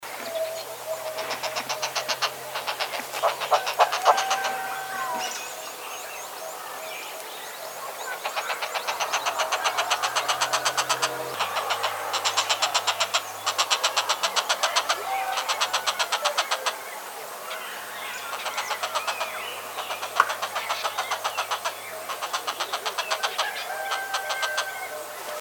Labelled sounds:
Jackson's Hornbill (Tockus jacksoni)
- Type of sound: call
- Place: Sandia Lodge nr Lake Baringo, Kenya
- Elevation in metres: 1000
- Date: 2018-11-19 17:58